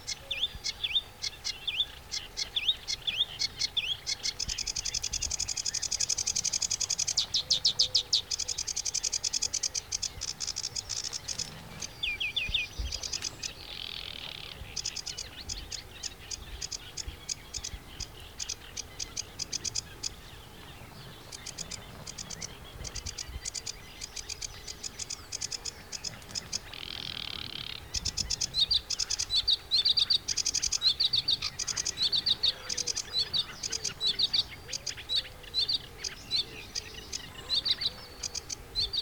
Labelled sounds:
Sedge Warbler (Acrocephalus schoenobaenus)
- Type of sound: song